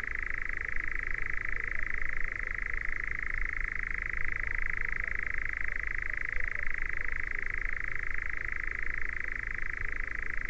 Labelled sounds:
European Nightjar (Caprimulgus europaeus)
- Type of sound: song